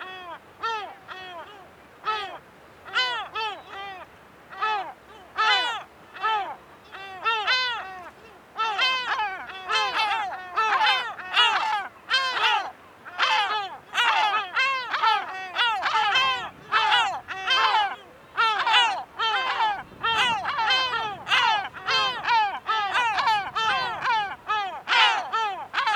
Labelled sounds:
Yellow-legged Gull (Larus michahellis)